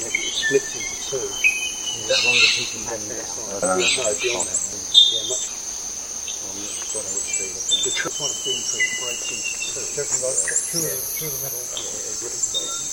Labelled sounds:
Blue-crowned Racket-tail (Prioniturus discurus)
- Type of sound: call
- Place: PICOP, Bislig, Mindanao, Philippines
- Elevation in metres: 160
- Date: 2015-01-24 09:30